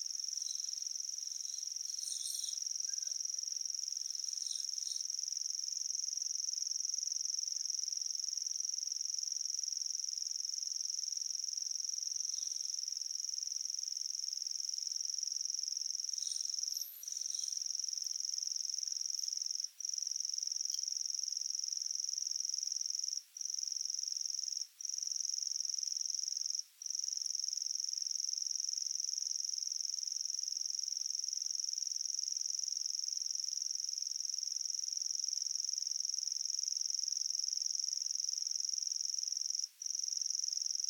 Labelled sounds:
Common Grasshopper Warbler (Locustella naevia)
- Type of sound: song